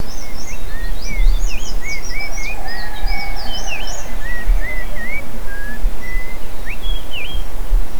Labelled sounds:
Yellow-backed Oriole (Icterus chrysater)
- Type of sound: song
- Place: Vereda Alfaro, San Mateo, Boyacá, Colombia
- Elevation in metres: 2900
- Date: 2019-07-06 5:35